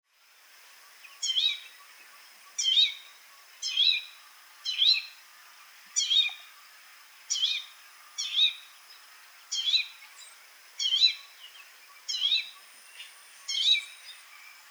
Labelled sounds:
Green-headed Sunbird (Cyanomitra verticalis)
- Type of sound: call
- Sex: male
- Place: Buhoma, Bwindi Impenetrable Forest, Uganda
- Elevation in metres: 1500
- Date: 2015-03-01 14:00
- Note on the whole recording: One agitated male, one female Bias musicus nearby. Habitat: garden